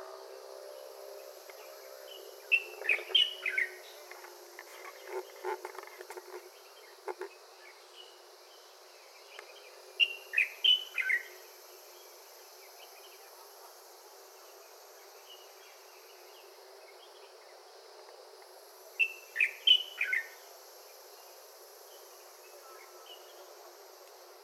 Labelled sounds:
Light-vented Bulbul (Pycnonotus sinensis)
- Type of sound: song